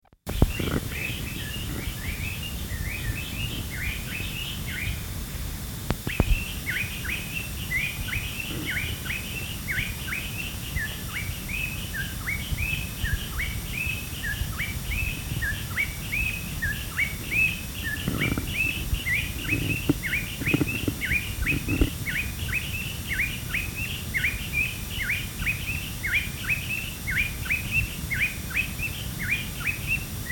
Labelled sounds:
Rusty-breasted Wren-Babbler (Gypsophila rufipectus)
- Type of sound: call
- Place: Mount Kerinci, Kerinci Seblat National Park, Sumatra, Indonesia
- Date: 1994-08-22
- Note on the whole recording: singing bird